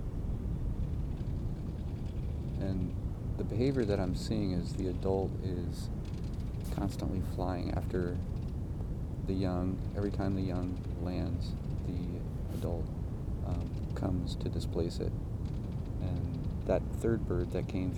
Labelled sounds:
Belted Kingfisher (Megaceryle alcyon)